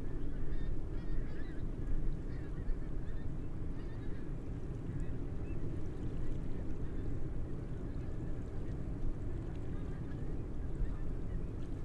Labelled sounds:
Pink-footed Goose (Anser brachyrhynchus)